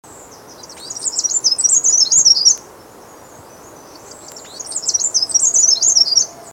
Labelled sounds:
Mountain Wren (Troglodytes solstitialis)
- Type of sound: song
- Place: Cochabamba: 1 km NE Saila Pata, Ayopaya range, Bolivia
- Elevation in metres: 3200
- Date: 1997-10-13 6:53
- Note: After playback. Ref: NK CLXIIIA 45-56